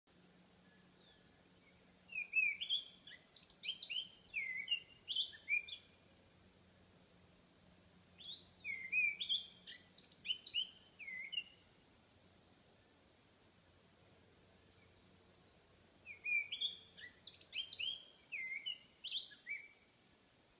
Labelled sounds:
Orange Ground Thrush (Geokichla gurneyi)
- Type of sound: song
- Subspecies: gurneyi
- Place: Mt Sheba, South Africa
- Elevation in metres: 1700
- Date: 2015-10-19 15:30
- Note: Recording taken with iPhone and not modified